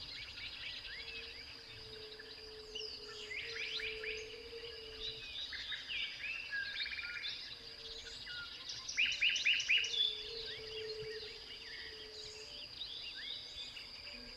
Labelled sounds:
Lesser Roadrunner (Geococcyx velox)
- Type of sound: call